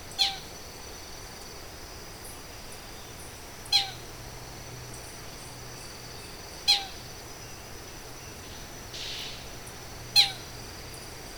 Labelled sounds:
Kinglet Manakin (Machaeropterus regulus)
- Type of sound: call